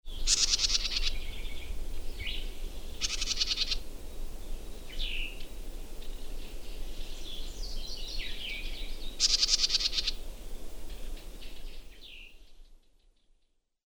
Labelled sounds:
House Wren (Troglodytes aedon)
- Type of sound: call
- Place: Pioneer Pass vicinity, Pinal Mtns, Gila County, Arizona, United States
- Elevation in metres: 1700
- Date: 2020-06-14 06:58